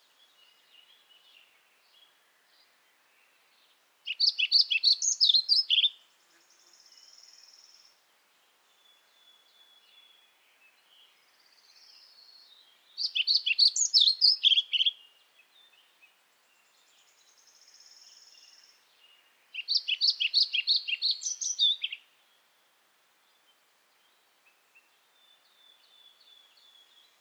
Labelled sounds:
European Pied Flycatcher (Ficedula hypoleuca)
- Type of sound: song